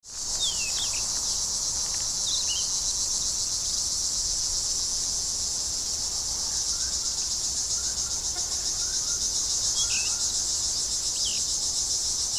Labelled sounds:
Rufous-tailed Scrub Robin (Cercotrichas galactotes)
- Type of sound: song, subsong
- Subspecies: syriaca
- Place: Sarımsaklı salt pans, Turkey
- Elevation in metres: 5
- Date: 2008-06-17 10:00
- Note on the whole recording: Rather quiet and lots of Cicada noise